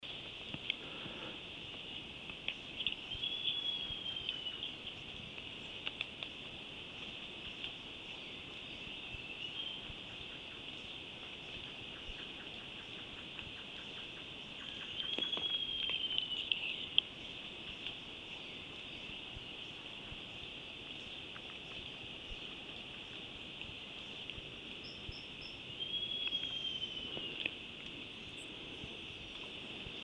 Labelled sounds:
Slaty-crowned Antpitta (Grallaricula nana)
- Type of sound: song
- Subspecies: nana
- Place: Reserva Antisana (Sendero Jumandy), Los Guacamayos, ruta aTena, Napo, Ecuador
- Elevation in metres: 2000
- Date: 1998-10-18